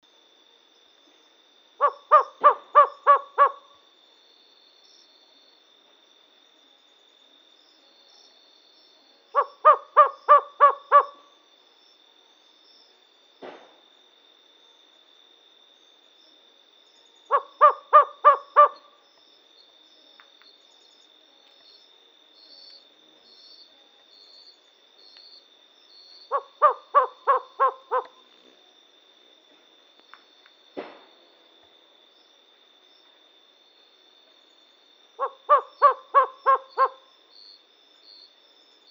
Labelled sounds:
Torotoroka Scops Owl (Otus madagascariensis)
- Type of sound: song
- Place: Berenty Private Reserve, Madagascar
- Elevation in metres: 30
- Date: 2012-11-05